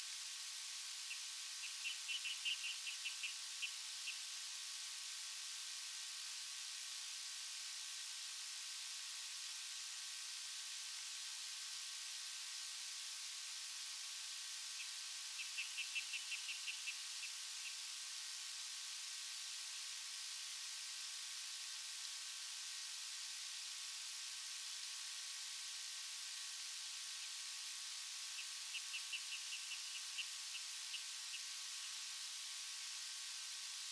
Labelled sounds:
Water Rail (Rallus aquaticus)
- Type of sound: nocturnal flight call
- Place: Nationalparkzentrum Wattenmeer (near Cuxhaven), Niedersachsen, Germany
- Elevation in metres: 10
- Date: 2023-05-22 23:00